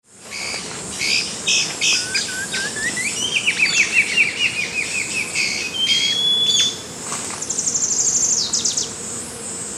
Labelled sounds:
Green-backed Becard (Pachyramphus viridis)
- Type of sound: excited song?
- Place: Argentina Jujuy: 4 km WNW monolith in PN Calilegua, Argentina
- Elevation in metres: 1500
- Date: 2000-02-06 09:35